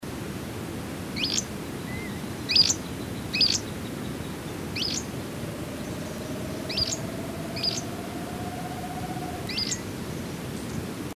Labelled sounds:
Tufted Tit-Tyrant (Anairetes parulus)
- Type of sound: call, song, song-like call
- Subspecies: aequatorialis
- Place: Azuay: 5.5 km SW Molleturo, Ecuador
- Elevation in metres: 3250
- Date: 1991-03-03 06:15